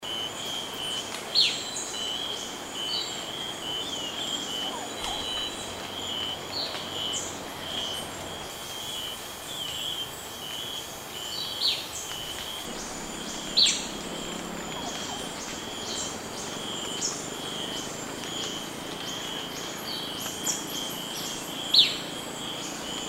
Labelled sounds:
Tawny-chested Flycatcher (Aphanotriccus capitalis)
- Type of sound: call, song
- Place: Rancho Naturalista, Costa Rica
- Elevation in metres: 950
- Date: 2014-01-09 06:30
- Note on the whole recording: Seen well around the bug trap